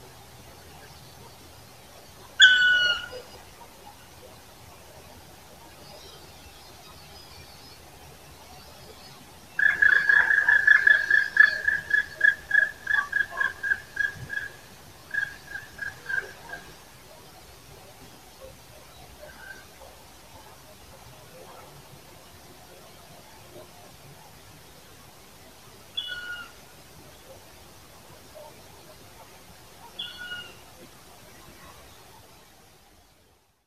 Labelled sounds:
Black Woodpecker (Dryocopus martius)